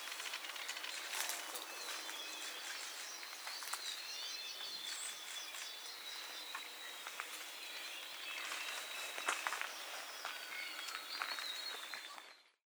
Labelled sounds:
New Zealand Fernbird (Poodytes punctatus)
- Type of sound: call